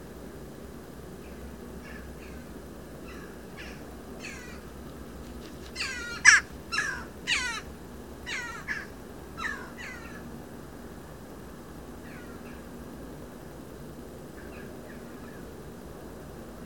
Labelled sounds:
Western Jackdaw (Coloeus monedula)
- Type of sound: call
- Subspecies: spermologus
- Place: IJsselstein, IJsselstein, Utrecht, Netherlands
- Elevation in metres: 0
- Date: 2021-06-17 05:20